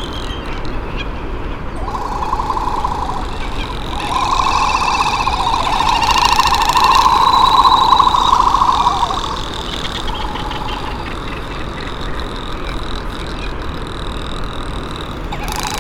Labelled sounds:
Great Frigatebird (Fregata minor)